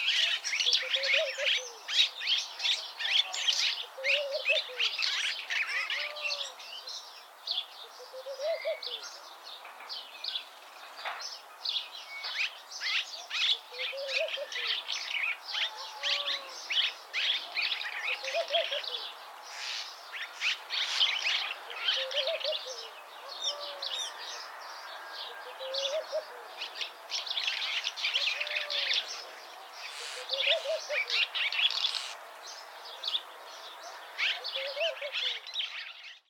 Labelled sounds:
Red-rumped Swallow (Cecropis daurica)